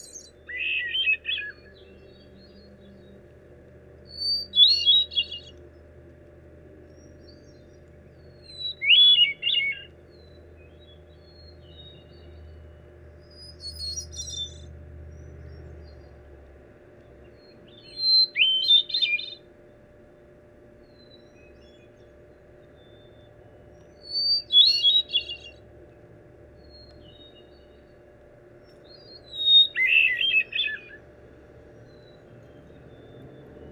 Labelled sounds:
Hermit Thrush (Catharus guttatus)
- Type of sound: song
- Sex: male
- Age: adult
- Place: Homer, Kenai Peninsula Borough, Alaska, United States
- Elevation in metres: 30
- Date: 2022-06-19 19:00